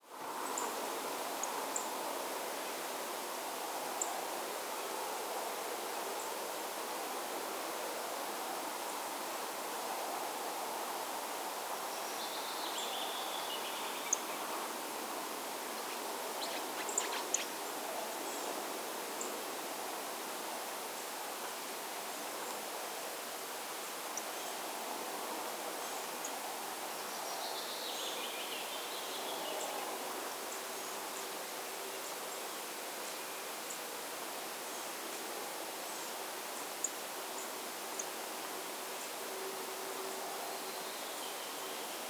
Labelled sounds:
Rustic Bunting (Emberiza rustica)
- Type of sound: flight call
- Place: Neittävä, Vaala, Kainuu, Finland
- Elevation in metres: 130
- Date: 2022-07-05 06:05